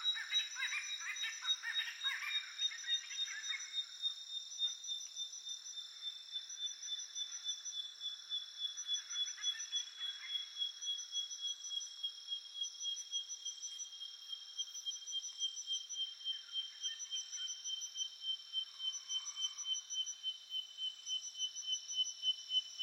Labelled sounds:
Olive-green Camaroptera (Camaroptera chloronota)
- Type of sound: song